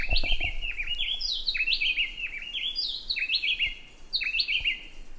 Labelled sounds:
Grey-breasted Wood Wren (Henicorhina leucophrys)
- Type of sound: song
- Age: adult
- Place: Cabañas San Isidro, Cosanga, Quijos, Napo, Ecuador
- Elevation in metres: 2100
- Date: 2022-07-15 09:30